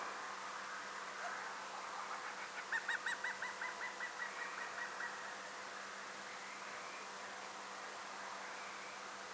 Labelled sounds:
Common Cuckoo (Cuculus canorus)
- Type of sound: call, flight call, nocturnal flight call
- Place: Rochefort, Charente-Maritime, Nouvelle-Aquitaine, France
- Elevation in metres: 10
- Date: 2023-04-23 00:45